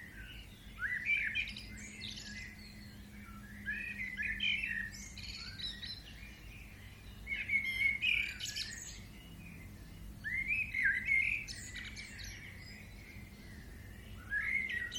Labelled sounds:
Common Blackbird (Turdus merula)
- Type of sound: song